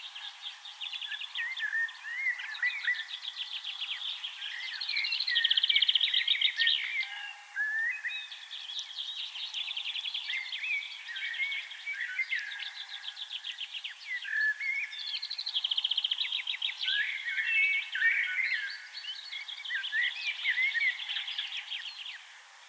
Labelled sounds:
Common Blackbird (Turdus merula)
- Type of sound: song